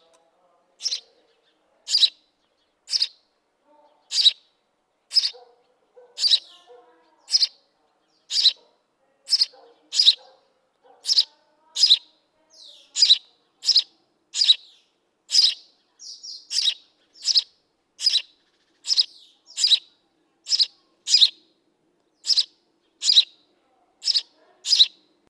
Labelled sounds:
House Sparrow (Passer domesticus)
- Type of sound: call